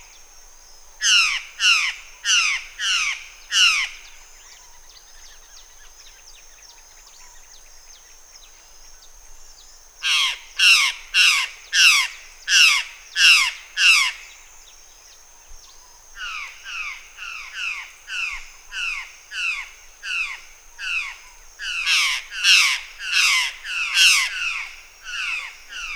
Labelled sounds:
Curl-crested Jay (Cyanocorax cristatellus)
- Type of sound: canto